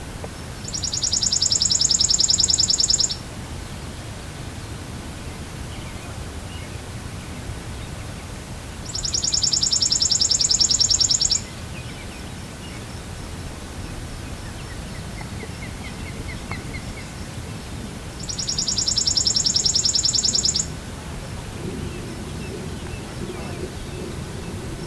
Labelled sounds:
Chipping Sparrow (Spizella passerina)
- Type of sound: song
- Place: Sandy Hook, Monmouth Co., NJ, United States
- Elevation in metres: 0
- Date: 2020-06-05 08:00
- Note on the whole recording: Coastal Shrubs